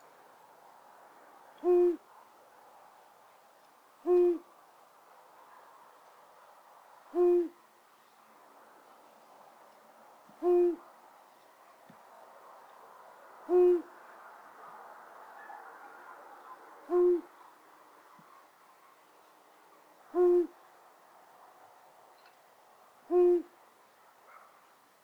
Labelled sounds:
Long-eared Owl (Asio otus)
- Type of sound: call